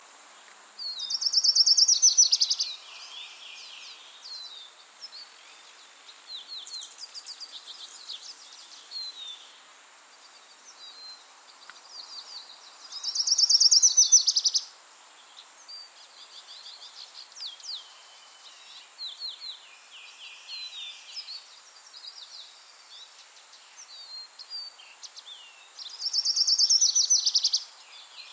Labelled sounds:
Lucy's Warbler (Leiothlypis luciae)
- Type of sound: song
- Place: Hassayampa River Preserve, Maricopa, Arizona, United States
- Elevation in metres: 600
- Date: 2013-04-07 11:20